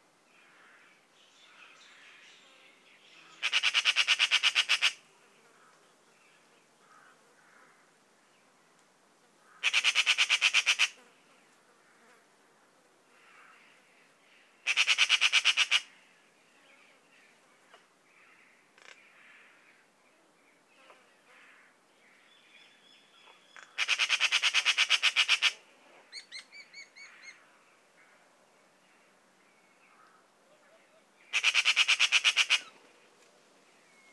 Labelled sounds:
Eurasian Magpie (Pica pica)
- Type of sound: call